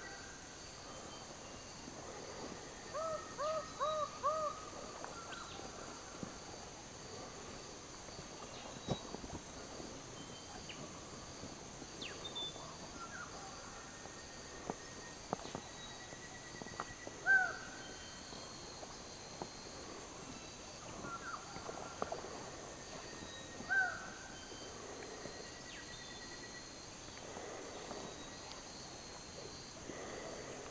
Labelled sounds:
Twelve-wired Bird-of-paradise (Seleucidis melanoleucus)
- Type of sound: call